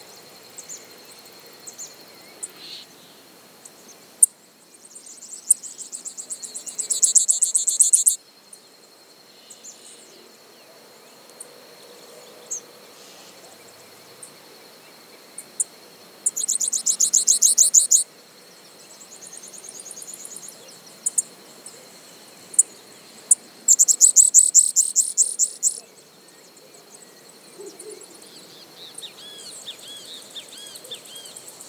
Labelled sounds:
Grassland Yellow Finch (Sicalis luteola)